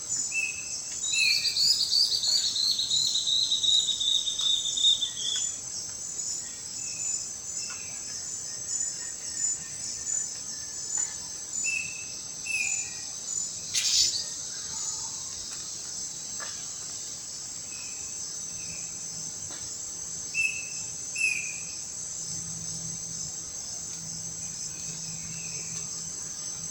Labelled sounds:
Spotted Antbird (Hylophylax naevioides)
- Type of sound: song